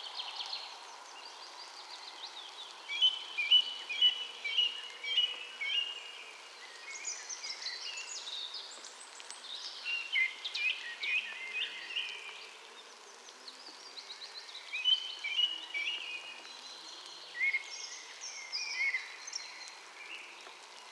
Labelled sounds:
Song Thrush (Turdus philomelos)
- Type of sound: song